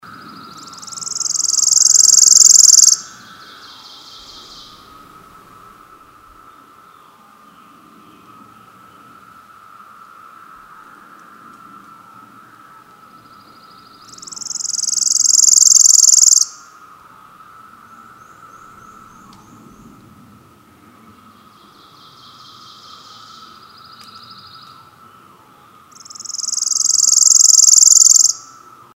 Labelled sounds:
Worm-eating Warbler (Helmitheros vermivorum)
- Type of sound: song
- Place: Schoolhouse Gap Trail, Great Smoky Mountains National Park, Tennessee, United States
- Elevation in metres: 500
- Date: 2012-05-02